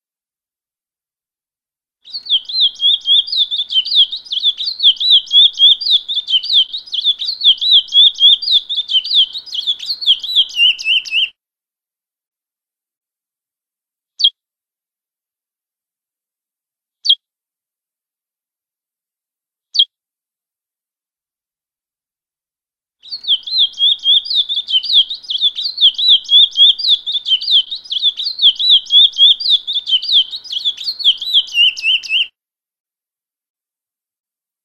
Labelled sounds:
Chestnut-bellied Seed Finch (Sporophila angolensis)
- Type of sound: song